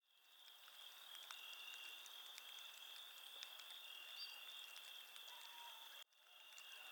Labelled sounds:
Eurasian Coot (Fulica atra)
- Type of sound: nocturnal flight call
- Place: Sakhalvasho, Adjara, Georgia
- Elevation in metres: 340
- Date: 2021-09-09 23:18